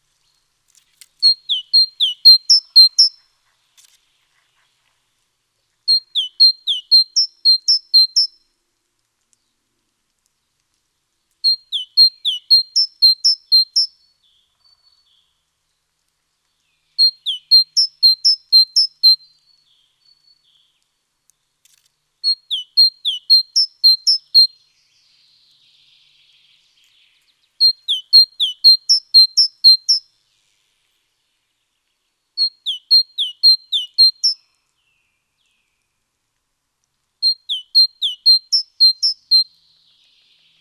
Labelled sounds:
Great Tit (Parus major)
- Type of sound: song